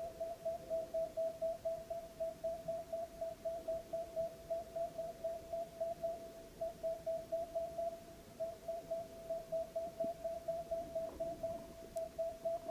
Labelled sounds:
Boreal Owl (Aegolius funereus)